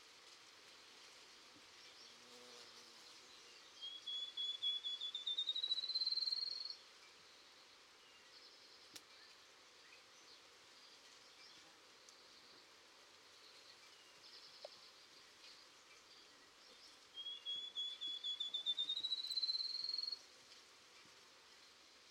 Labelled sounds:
Field Sparrow (Spizella pusilla)
- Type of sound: song